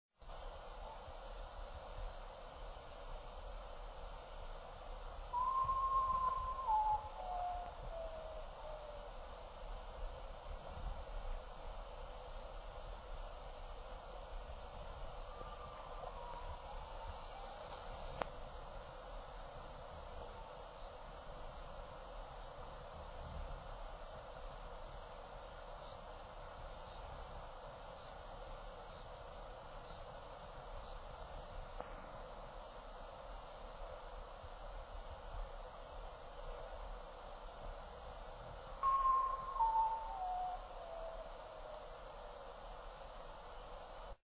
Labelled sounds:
Common Potoo (Nyctibius griseus)
- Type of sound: call, song
- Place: Reserva Esmeralda, Guaraní, Misiónes, Argentina
- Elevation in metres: 400
- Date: 2004-11-24 21:00